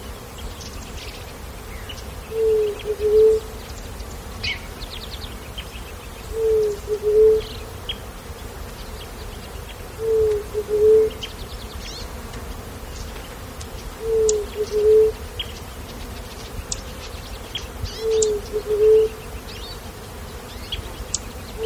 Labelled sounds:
Yungas Dove (Leptotila megalura)
- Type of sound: song